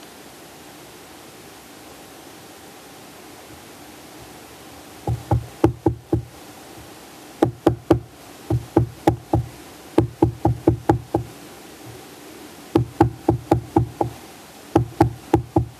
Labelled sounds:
Black Woodpecker (Dryocopus martius)
- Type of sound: drumming